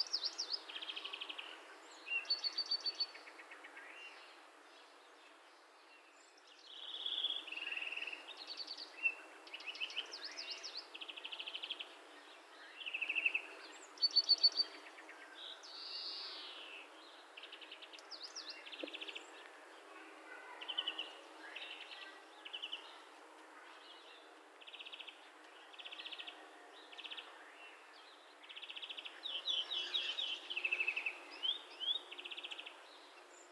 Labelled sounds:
European Greenfinch (Chloris chloris)